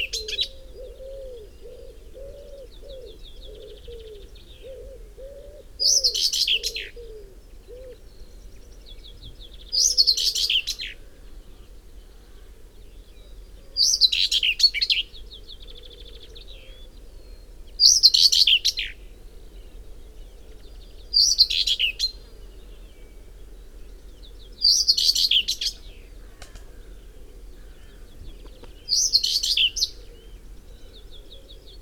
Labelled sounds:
Common Whitethroat (Curruca communis)
- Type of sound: song